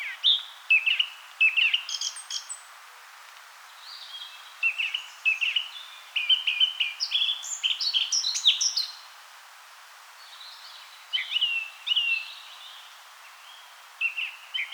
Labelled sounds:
Eurasian Blackcap (Sylvia atricapilla)
- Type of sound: song
- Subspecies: atricapilla
- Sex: male
- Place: Kuligow, Mazowieckie region, Poland
- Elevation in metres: 90
- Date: 2012-05-12 14:48
- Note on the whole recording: song of a male with a lot of amazing imitations (at least of Song Thrush, Blackbird and Great Tit). At the beginning two full strophes with long introductory song containing the imitations and the typical final phrase, after that only subsong containing only the introductory song with imitations without the typical final phrase. The only background species is European Robin, all other species are in fact imitations by the Blackcap